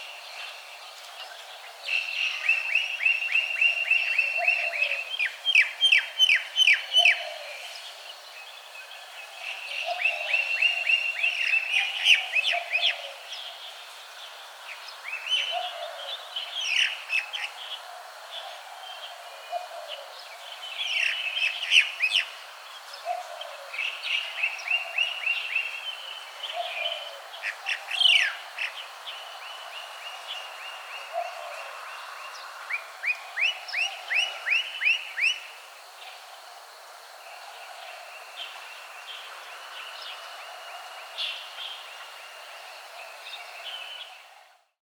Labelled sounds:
Crested Myna (Acridotheres cristatellus)